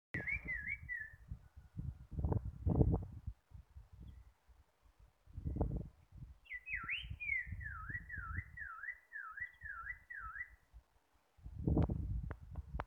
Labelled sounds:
Rüppell's Robin-Chat (Cossypha semirufa)
- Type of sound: song
- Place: kwakilusu, oloitoktok, Kenya
- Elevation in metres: 1400
- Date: 2018-09-30 17:18
- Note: a bird immitating human whistles and other birds too